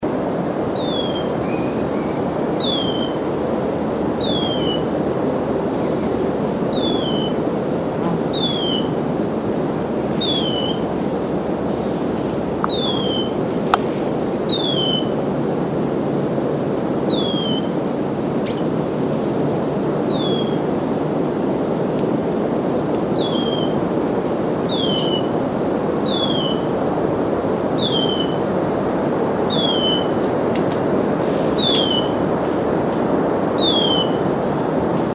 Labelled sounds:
Unicolored Antwren (Myrmotherula unicolor)
- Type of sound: song
- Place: Campo do Café, Praia de Boracéia, Bertioga, São Paulo, Brazil
- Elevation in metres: 8